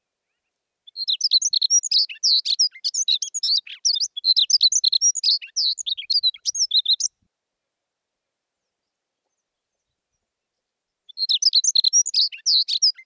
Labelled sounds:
Himalayan Rubythroat (Calliope pectoralis)
- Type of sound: song
- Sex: male
- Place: Almaty, Karasay District, Almaty Region, Kazakhstan
- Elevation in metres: 2700
- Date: 2014-05-14 08:22